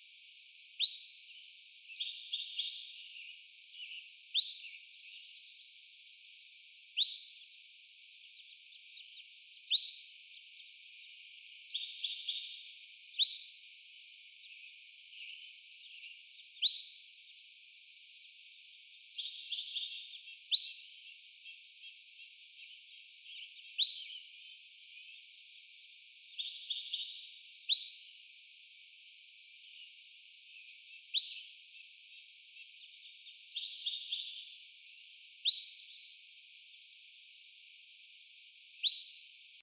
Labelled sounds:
Cordilleran Flycatcher (Empidonax occidentalis)
- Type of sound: position note